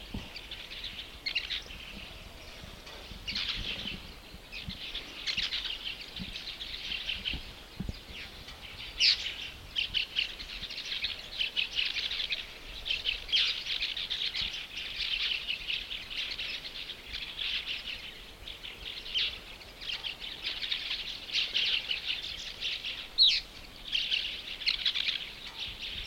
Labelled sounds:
South African Cliff Swallow (Petrochelidon spilodera)
- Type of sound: call
- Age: adult
- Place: Shoongezight Cliffswallow colony, Jagersfontein rd, BloemfonteinFree State, South Africa
- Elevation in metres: 1300
- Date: 2021-03-26 07:30